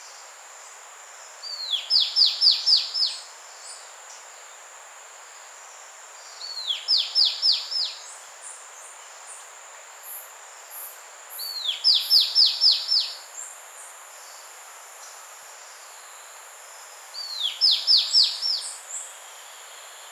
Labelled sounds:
Russet Antshrike (Thamnistes anabatinus)
- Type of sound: song
- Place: Reserva Natural La Isla Escondida, Orito, Putumayo, Colombia
- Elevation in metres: 850
- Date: 2020-12-07 10:30